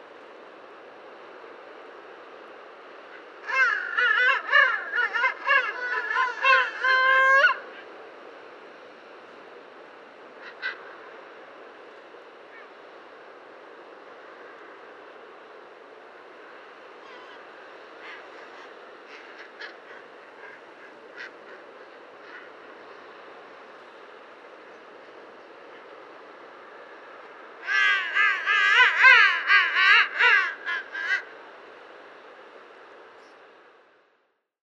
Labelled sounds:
King Penguin (Aptenodytes patagonicus)
- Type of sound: call